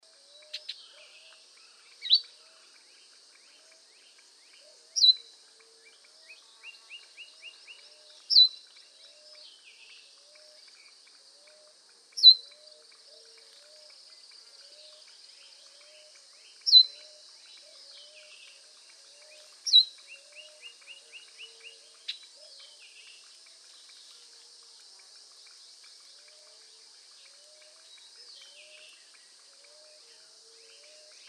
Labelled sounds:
Orchard Oriole (Icterus spurius)
- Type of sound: call, song
- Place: Las Cabras, Álamos, Sonora, Mexico
- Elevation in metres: 300
- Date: 2018-07-21 07:19